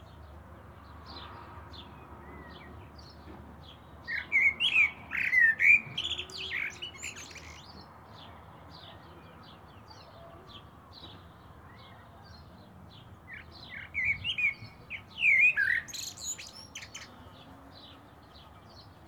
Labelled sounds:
Common Blackbird (Turdus merula)
- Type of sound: song